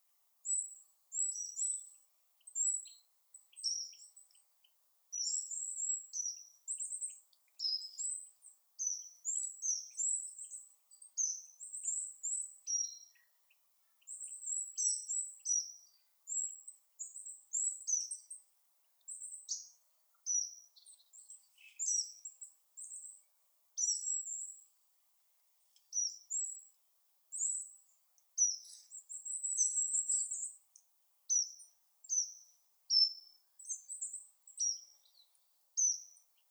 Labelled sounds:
Goldcrest (Regulus regulus)